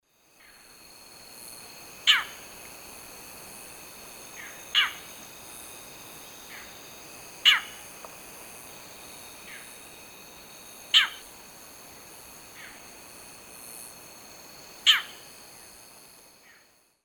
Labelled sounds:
Long-tailed Mockingbird (Mimus longicaudatus)
- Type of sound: call
- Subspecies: albogriseus
- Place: Loja: 4 km S of El Empalme, Ecuador
- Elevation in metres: 630
- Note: Moore et al. 2013: Bird Sounds of Ecuador DVD At dusk. Edited